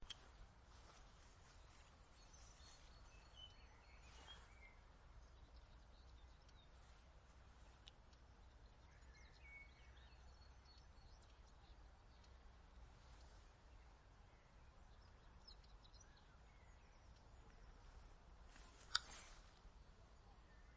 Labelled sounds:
Common Whitethroat (Curruca communis)
- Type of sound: song
- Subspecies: communis
- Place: Gmina Kęty (near Kęty), Powiat oświęcimski, Małopolskie, Poland
- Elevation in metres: 280
- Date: 2021-05-06 19:20